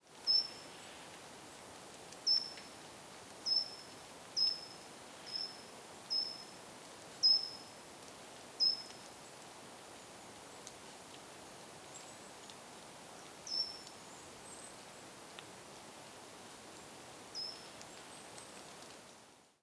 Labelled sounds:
Short-toed Treecreeper (Certhia brachydactyla)
- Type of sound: call
- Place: Gemeinde Röns (near Röns), Feldkirch District, Vorarlberg, Austria
- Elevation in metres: 650
- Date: 2021-11-27 09:30
- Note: spruce-fir-forest, in a young stand near forest edge, conifer forest usually is the habitat of Certhia familiaris in our region